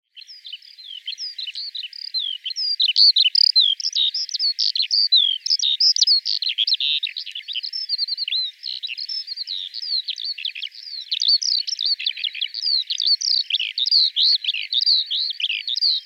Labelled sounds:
Eurasian Skylark (Alauda arvensis)
- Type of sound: flight call, song
- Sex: male
- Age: adult
- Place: Gmina Kępno (near Kępno), Powiat kępiński, Wielkopolskie, Poland
- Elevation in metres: 170
- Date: 2023-12-21 12:00